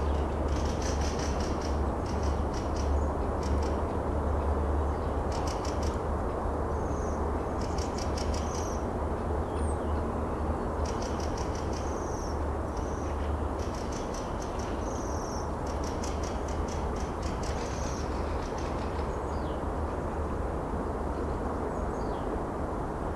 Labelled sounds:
Fieldfare (Turdus pilaris)